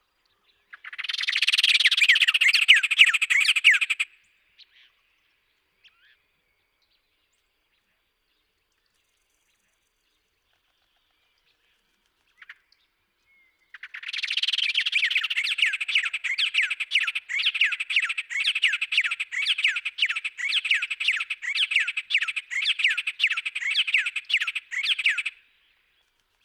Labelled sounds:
White-rumped Tanager (Cypsnagra hirundinacea)
- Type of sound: song